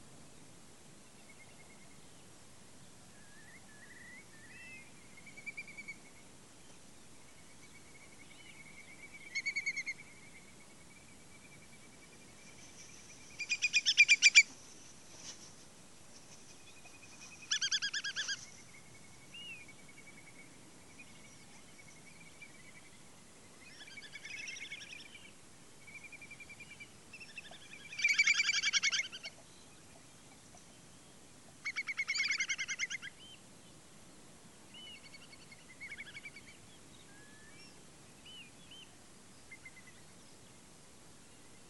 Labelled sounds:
Eurasian Whimbrel (Numenius phaeopus)
- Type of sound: nocturnal flight call
- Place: Coddstown, Wexford, County Wexford, Ireland
- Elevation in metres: 0
- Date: 2022-04-27 00:00